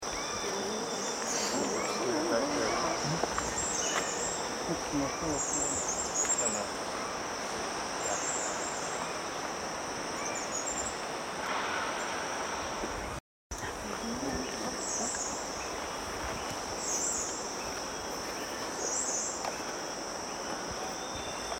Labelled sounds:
Obscure Berrypecker (Melanocharis arfakiana)
- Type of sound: song
- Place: Dablin Creek, Tabubil, Western Province, Papua New Guinea
- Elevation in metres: 600
- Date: 1996-08-07 15:30
- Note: Reference: NG2: 1:11:30-1:12:30